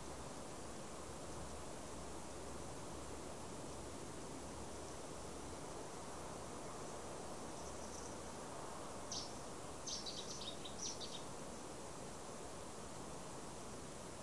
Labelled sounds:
Cetti's Warbler (Cettia cetti)
- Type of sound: song